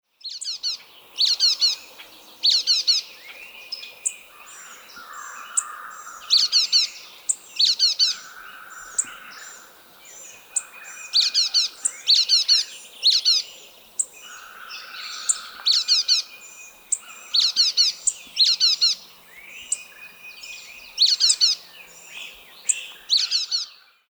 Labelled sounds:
Brown-headed Nuthatch (Sitta pusilla)
- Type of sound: call
- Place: Longleaf Flatwoods Reserve, Alachua County, Florida, United States
- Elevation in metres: 20
- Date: 2022-05-14 06:29